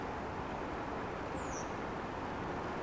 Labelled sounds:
Redwing (Turdus iliacus)
- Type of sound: nocturnal flight call
- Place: Great Britain (near London), Greater London, England, United Kingdom
- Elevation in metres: 70
- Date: 2020-11-03 20:30